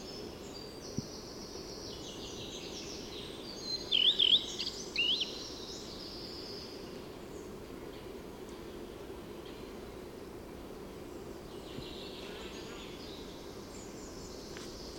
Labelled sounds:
Common Redstart (Phoenicurus phoenicurus)
- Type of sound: song